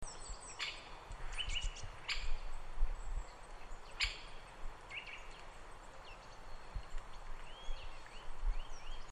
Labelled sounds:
Great Spotted Woodpecker (Dendrocopos major)
- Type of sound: call
- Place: Königstuhl Heidelberg, Germany
- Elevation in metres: 550
- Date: 2016-12-11 13:30